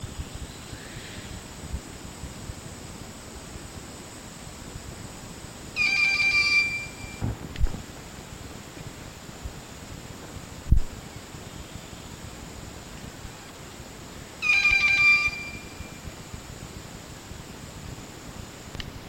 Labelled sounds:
Eclectus Parrot (Eclectus roratus)
- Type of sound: call
- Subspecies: vosmaeri
- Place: Bacan Island, Indonesia
- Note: Previously published on AVoCet as AV5085. Certainty: 100%. ID determined by: not specifically indicated; recordist normally sees birds recorded and indicates if any question. GPS: centroid; Googl Earth; PCR. Habitat: in lowland logged forest. Recorded November 1991